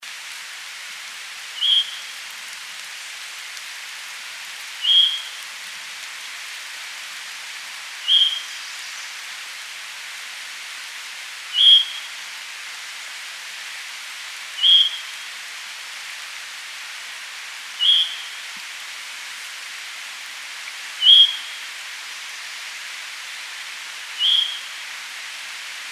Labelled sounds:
Veery (Catharus fuscescens)
- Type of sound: call
- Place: Crigger Rd at Flatbrook, Stokes State Forest, Sussex Co., NJ, United States
- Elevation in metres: 250
- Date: 2012-05-15 13:25
- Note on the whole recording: Natural calls from the same bird as in XC101885, unseen, but sounded about 2m up. At edge of mixed deciduous-hemlock forest by beaver swamp on Flat Brook. Light rain